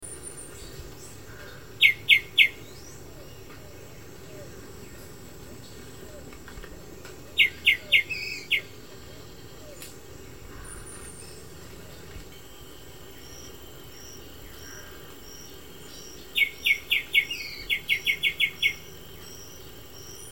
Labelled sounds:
White-winged Becard (Pachyramphus polychopterus)
- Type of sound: song
- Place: Awala-Yalimapo, French Guiana
- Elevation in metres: 1
- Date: 2006-06-07